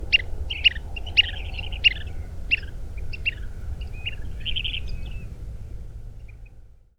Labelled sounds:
Kentish Plover (Charadrius alexandrinus)
- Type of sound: call
- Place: Hyères, Var, Provence-Alpes-Côte d'Azur, France
- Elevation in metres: 0
- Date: 2020-04-29 20:02